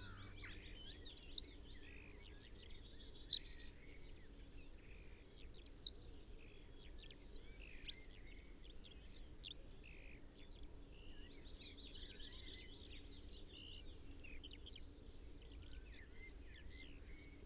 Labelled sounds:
Western Yellow Wagtail (Motacilla flava)